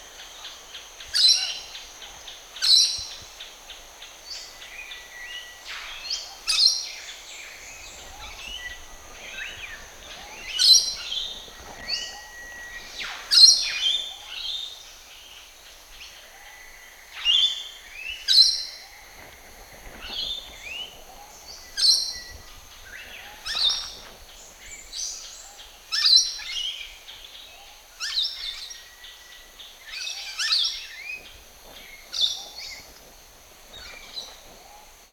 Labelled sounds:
Scaly-breasted Lorikeet (Trichoglossus chlorolepidotus)
- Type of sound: call